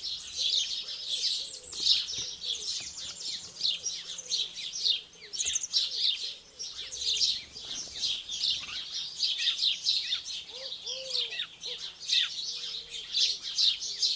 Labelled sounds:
House Sparrow (Passer domesticus)